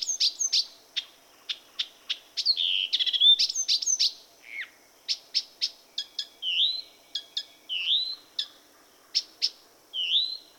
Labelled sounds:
Blyth's Reed Warbler (Acrocephalus dumetorum)